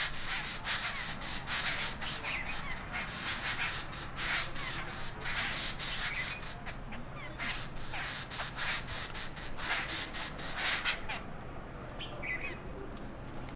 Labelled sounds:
Jungle Babbler (Argya striata)
- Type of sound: call